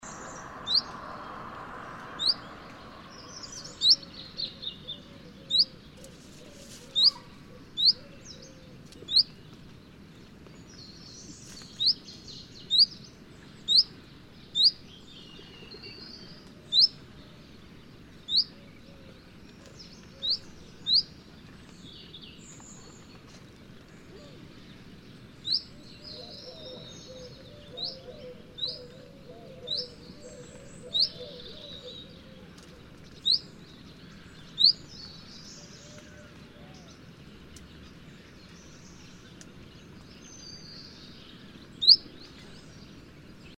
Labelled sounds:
Common Chiffchaff (Phylloscopus collybita)
- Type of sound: call
- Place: Estany d'Ivars-Vilasana, El Pla d'Urgell, Catalunya, Spain
- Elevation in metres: 240
- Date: 2018-10-20 08:30